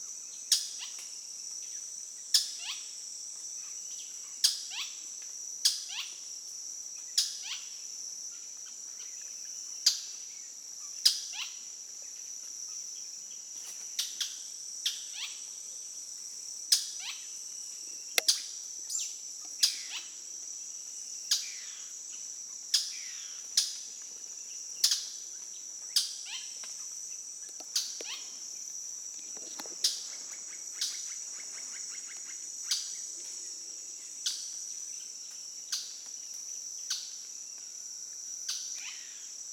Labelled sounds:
Olive-backed Foliage-gleaner (Automolus infuscatus)
- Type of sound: call
- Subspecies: cervicalis
- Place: Porto Alegre Primary Forest, Brazil
- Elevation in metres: 120
- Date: 2018-07-20 08:55